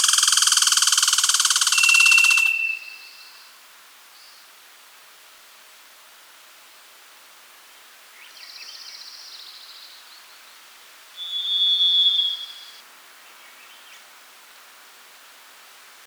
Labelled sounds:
Varied Thrush (Ixoreus naevius)
- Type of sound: song